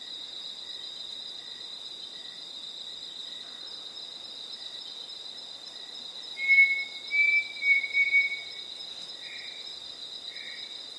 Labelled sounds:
Pavonine Cuckoo (Dromococcyx pavoninus)
- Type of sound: song
- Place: Parque Estadual Lago Azul, Campo Mourão, Paraná, Brazil
- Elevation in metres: 650
- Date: 2022-06-25 02:30